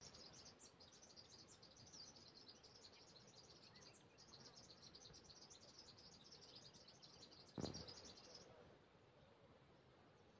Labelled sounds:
Eastern Double-collared Sunbird (Cinnyris mediocris)
- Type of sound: call
- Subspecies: mediocris
- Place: Mt Hanang Forest Reserve, Manyara Region, Tanzania
- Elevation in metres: 2300
- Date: 2023-05-06 11:32